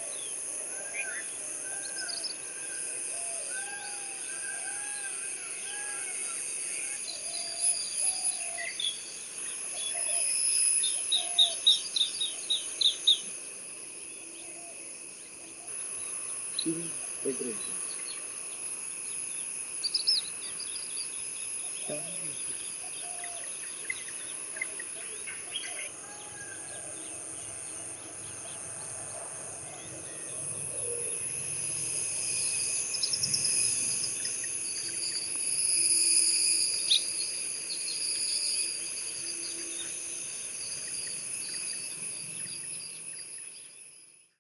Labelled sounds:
Asian Palm Swift (Cypsiurus balasiensis)
- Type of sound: flight call